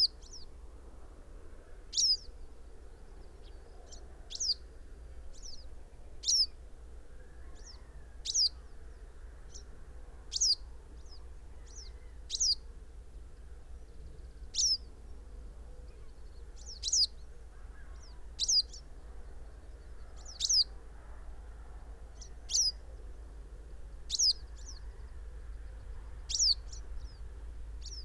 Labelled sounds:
Western Yellow Wagtail (Motacilla flava)